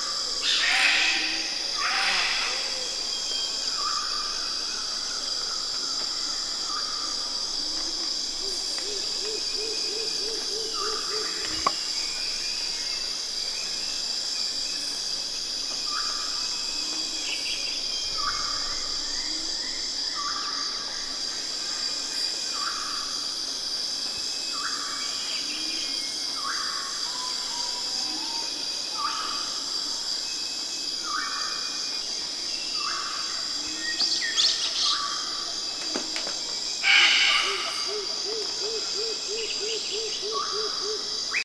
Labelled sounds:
Pesquet's Parrot (Psittrichas fulgidus)
- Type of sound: call